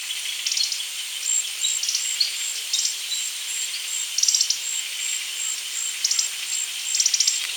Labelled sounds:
Dusky-blue Flycatcher (Muscicapa comitata)
- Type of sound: alarm call, call
- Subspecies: aximensis
- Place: Erunwon (near Ijebu Ode), Ijebu ode, Ogun State, Nigeria
- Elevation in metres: 70
- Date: 2018-01-29 18:30
- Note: calls, presumably excitement or alarm calls given while at least two birds interacted. Calls much resemble calls of the European Robin